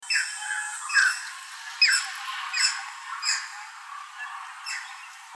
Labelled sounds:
Striated Heron (Butorides striata)
- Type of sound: call, song
- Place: Shrigao, Bicholim, North Goa, Goa, India
- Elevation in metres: 0
- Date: 2014-02-01 10:00